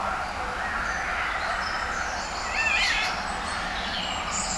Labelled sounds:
Eurasian Golden Oriole (Oriolus oriolus)
- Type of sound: alarm call
- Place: Bavent, Calvados, Normandie, France
- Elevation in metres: 10
- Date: 2021-05-12 09:00